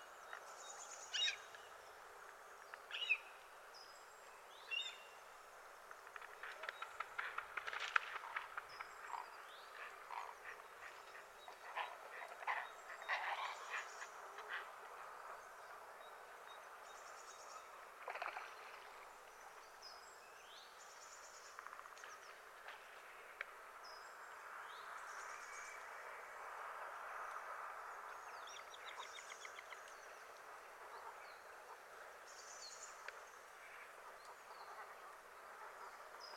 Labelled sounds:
Western Marsh Harrier (Circus aeruginosus)